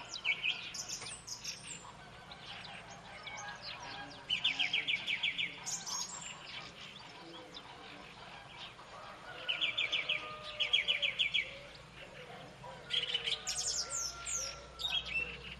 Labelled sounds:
Song Thrush (Turdus philomelos)
- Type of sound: song